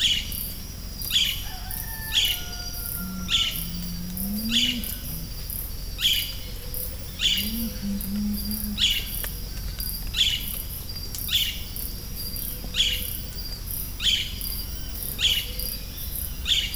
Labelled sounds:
Crestless Curassow (Mitu tomentosum)
- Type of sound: song